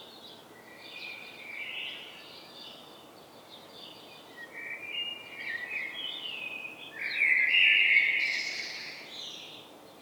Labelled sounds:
Common Blackbird (Turdus merula)
- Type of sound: song